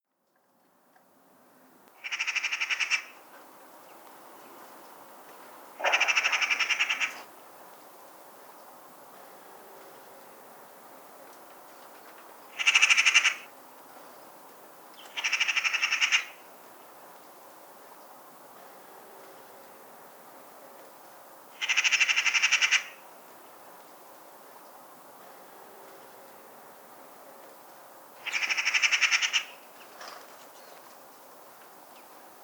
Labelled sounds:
Eurasian Magpie (Pica pica)
- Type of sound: call
- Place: Ida Gerhard, Netherlands
- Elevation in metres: 10
- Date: 2021-11-15 07:46